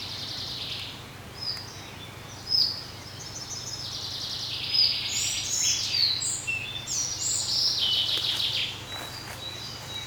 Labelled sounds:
Collared Flycatcher (Ficedula albicollis)
- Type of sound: song